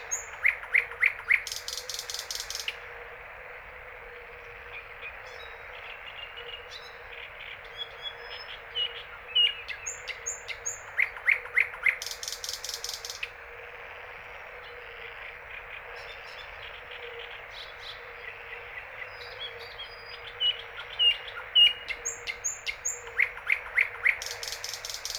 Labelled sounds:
Thrush Nightingale (Luscinia luscinia)
- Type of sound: song